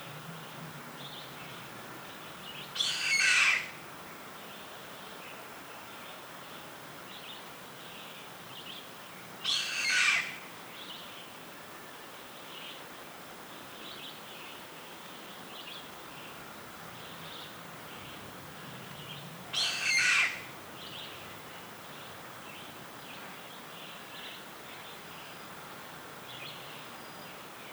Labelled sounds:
Yellow-headed Caracara (Milvago chimachima)
- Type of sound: call